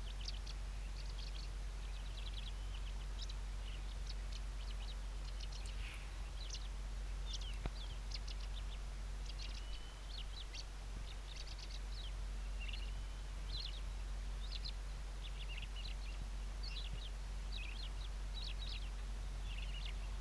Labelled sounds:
Melodious Lark (Mirafra cheniana)
- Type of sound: song